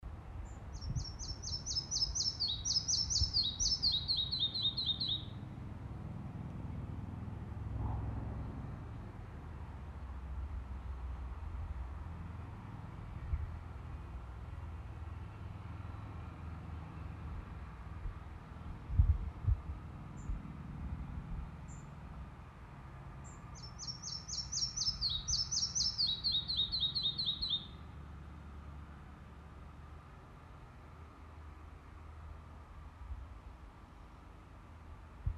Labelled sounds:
Red-breasted Flycatcher (Ficedula parva)
- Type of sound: song
- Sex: male
- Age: adult
- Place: Ekolsunds slott, Sweden
- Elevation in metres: 30
- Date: 2021-05-29 11:57